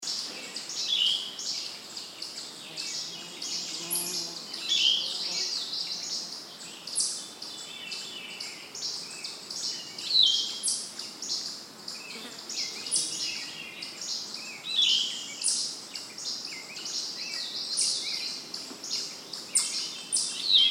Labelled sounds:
Blue-headed Vireo (Vireo solitarius)
- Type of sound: song
- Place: Hector, Schuyler County, New York, United States
- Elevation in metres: 550
- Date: 2018-06-17 12:00